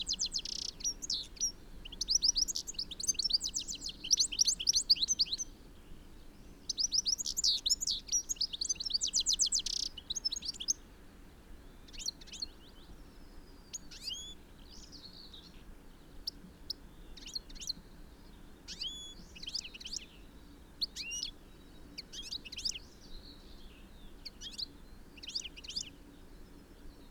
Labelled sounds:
European Goldfinch (Carduelis carduelis)
- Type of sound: call, song
- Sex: male
- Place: Ryedale District (near Helperthorpe), North Yorkshire, England, United Kingdom
- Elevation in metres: 80
- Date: 2014-05-07 06:55
- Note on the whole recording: Goldfinch song ... not filtered ... parabolic